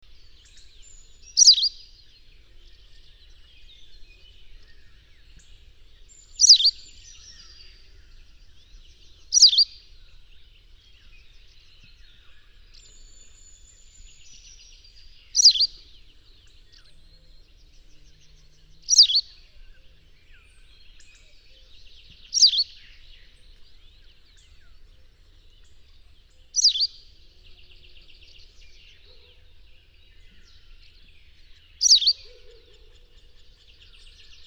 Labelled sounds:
White Wagtail (Motacilla alba)
- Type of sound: call
- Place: Gmina Białowieża, Hajnówka County, Podlaskie Voivodeship, Poland
- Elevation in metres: 160
- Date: 2007-06-08 06:00